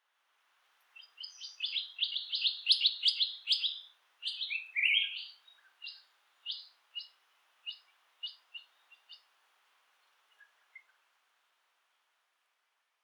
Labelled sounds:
Stripe-throated Bulbul (Pycnonotus finlaysoni)
- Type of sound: call
- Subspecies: eous
- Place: Green Climbers Home, Thakhek, Khammouane, Laos
- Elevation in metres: 220
- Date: 2020-11-29 08:30